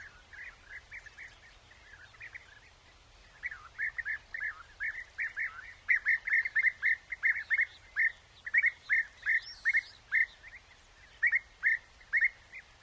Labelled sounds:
European Bee-eater (Merops apiaster)